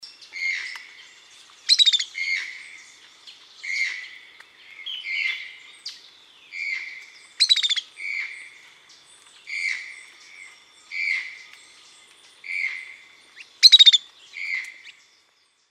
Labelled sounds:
Fork-tailed Tody-Tyrant (Hemitriccus furcatus)
- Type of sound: song
- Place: 6km north of Perequê, RJ, Brazil
- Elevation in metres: 50
- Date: 2001-09-10 07:20
- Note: Overgrown abandoned banana plantation near humid forest. Natural song of a single bird about 1 m above the ground